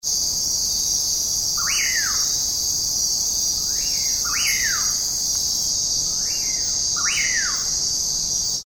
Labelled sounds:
Pauraque (Nyctidromus albicollis)
- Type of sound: call
- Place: Savegre, Puntarenas, Costa Rica
- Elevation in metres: 80
- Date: 2015-02-05 21:00
- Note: I will welcome input on what kind of bird this is. Someone told me it was a night jar, could this be correct?